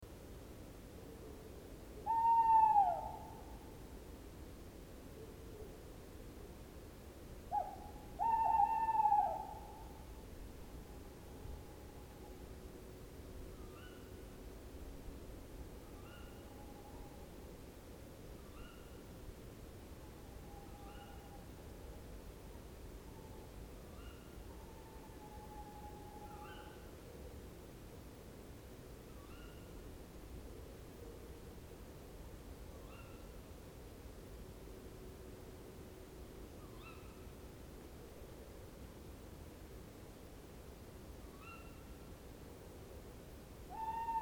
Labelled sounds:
Tawny Owl (Strix aluco)
- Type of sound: call, song
- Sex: female, male
- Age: adult
- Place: Bratislava, Bratislava IV, Bratislava Region, Slovakia
- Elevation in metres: 460
- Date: 2017-02-01 20:00
- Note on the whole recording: oak-beech forest, a pair